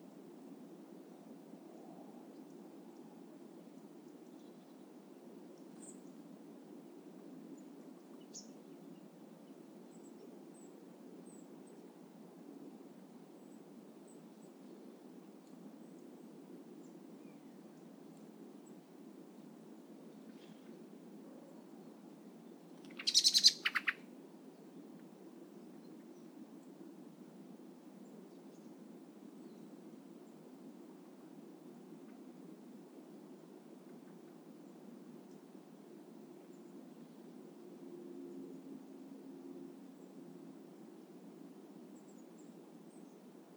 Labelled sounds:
Marsh Tit (Poecile palustris)
- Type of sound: call